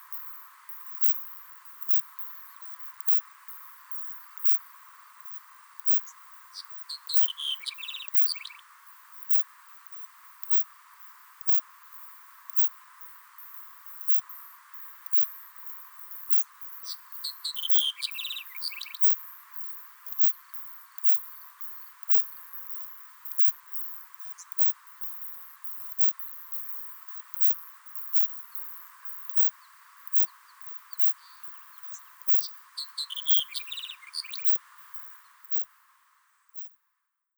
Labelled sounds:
Black-headed Bunting (Emberiza melanocephala)